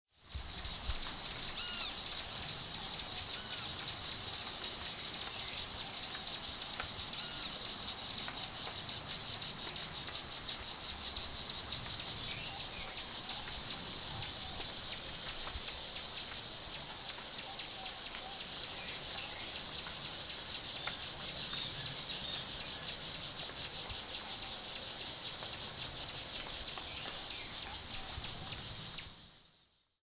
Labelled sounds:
Rufous-tailed Hummingbird (Amazilia tzacatl)
- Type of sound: call
- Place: Hacienda Sueño Azul, Sarapiquí, Heredia, Costa Rica
- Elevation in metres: 60
- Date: 2017-07-13 06:32
- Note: Calls given while perched in secondary woodland, near a dense patch of Psychotria flowers